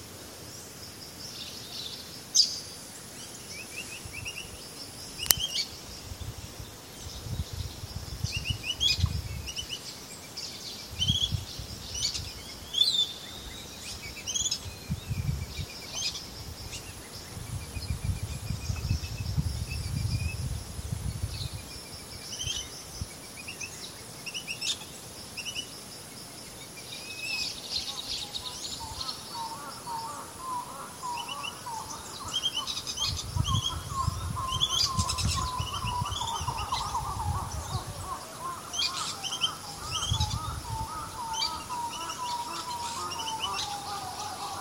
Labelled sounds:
Piratic Flycatcher (Legatus leucophaius)